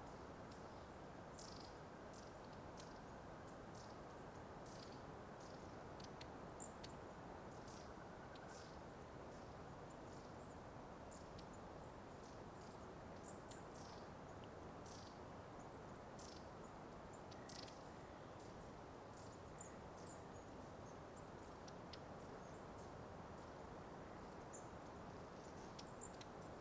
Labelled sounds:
Long-tailed Tit (Aegithalos caudatus)